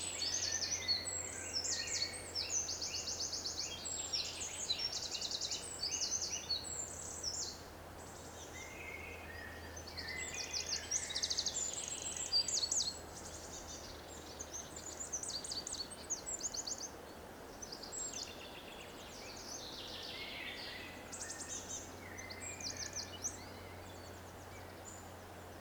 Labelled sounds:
Eurasian Wren (Troglodytes troglodytes)
- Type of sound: song